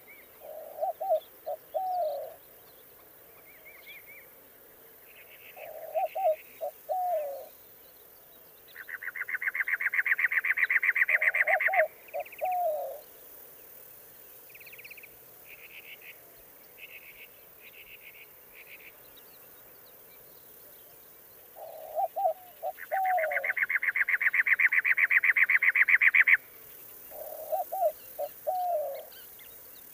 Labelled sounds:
Cactus Wren (Campylorhynchus brunneicapillus)
- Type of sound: song